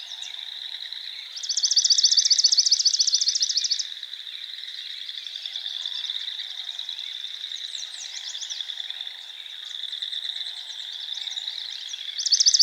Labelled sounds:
Swamp Sparrow (Melospiza georgiana)
- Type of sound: song